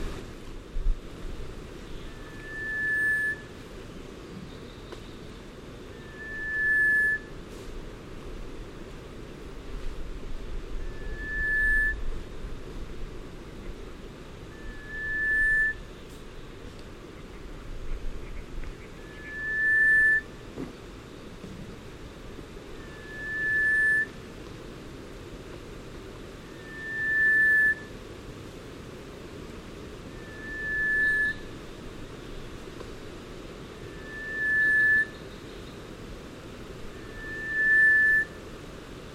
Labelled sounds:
Hook-billed Vanga (Vanga curvirostris)
- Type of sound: song
- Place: Andohahela National Park, Manangotsy area, Madagascar
- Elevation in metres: 340
- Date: 2017-11-22 07:00